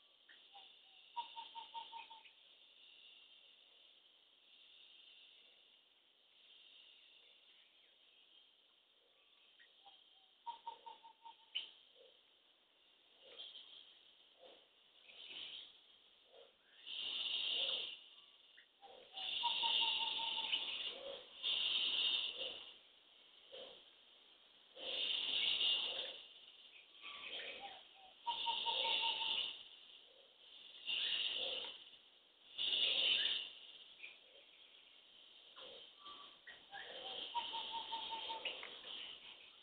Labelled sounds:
Rufous-and-white Wren (Thryophilus rufalbus)
- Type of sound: song
- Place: Parque Eco-Arqueológico Los Naranjos, Santa Cruz de Yojoa, Cortés, Honduras
- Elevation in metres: 650
- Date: 2015-06-28 10:00